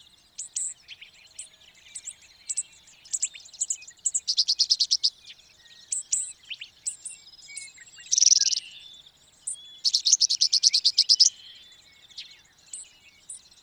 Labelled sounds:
Worthen's Sparrow (Spizella wortheni)
- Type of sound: dawn song